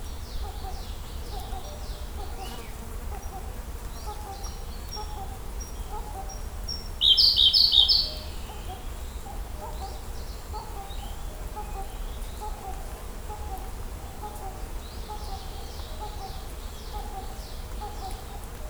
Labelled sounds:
Siberian Blue Robin (Larvivora cyane)
- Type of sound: song